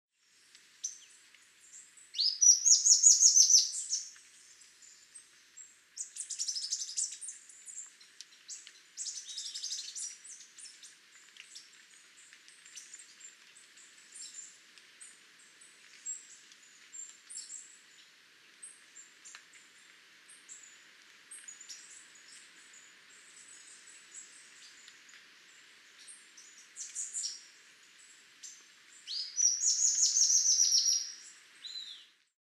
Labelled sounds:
Sooty-capped Bush Tanager (Chlorospingus pileatus)
- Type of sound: song
- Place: Cerro Colorado, Panama
- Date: 2015-02-28 8:00